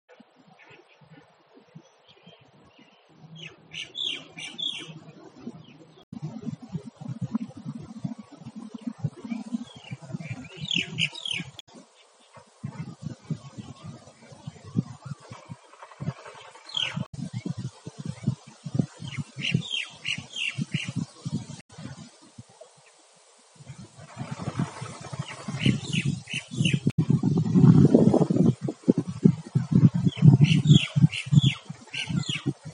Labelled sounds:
Crested Myna (Acridotheres cristatellus)
- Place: Shanghai, Shanghai China, China
- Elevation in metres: 20
- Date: 2020-11-28 14:00
- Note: The original recording is long and most of it is background noise, so I split the orginal recording, pick the pieces that has bird call sound and merge them to the current uploaded recording